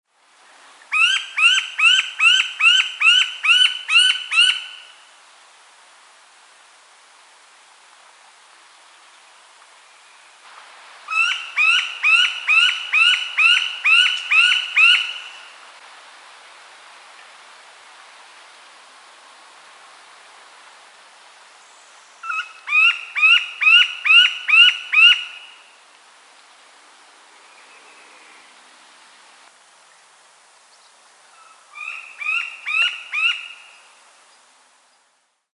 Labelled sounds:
Hjelmsvartspett (Dryocopus galeatus)
- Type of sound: song
- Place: PN do Iguazu-Pozo Preto, Parana, Brazil
- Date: 1990-08-08